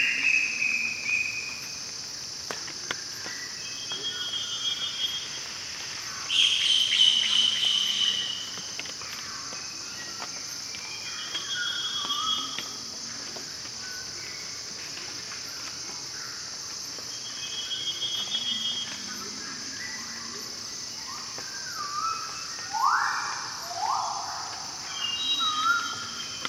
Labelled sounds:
Frilled Monarch (Arses telescopthalmus)
- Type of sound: song